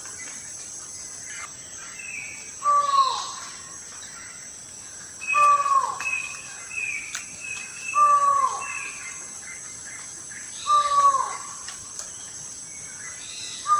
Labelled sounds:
Collared Forest Falcon (Micrastur semitorquatus)
- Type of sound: song